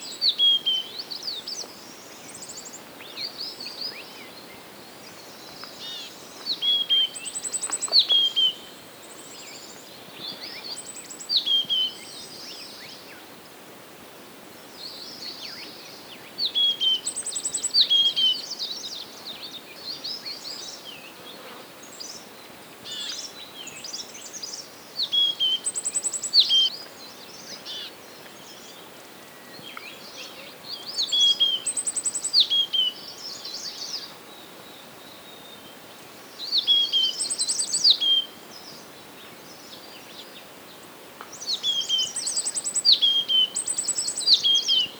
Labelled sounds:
Elegant Tit (Pardaliparus elegans)
- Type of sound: call, song
- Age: adult
- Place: Luzon; Mt. Polis, Philippines
- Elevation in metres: 1900
- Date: 1985-03-06 07:50
- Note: Song of one bird, calls of more birds, at forest edge